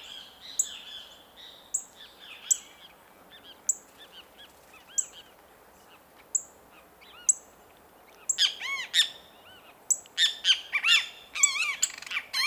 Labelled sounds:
Great Kiskadee (Pitangus sulphuratus)